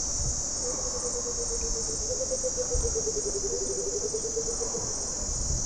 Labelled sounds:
White-browed Coucal (Centropus superciliosus)
- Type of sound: call
- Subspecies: superciliosus
- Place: Abha, Asir Principality, Aseer Province, Saudi Arabia
- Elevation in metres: 1600
- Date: 2023-07-04 08:00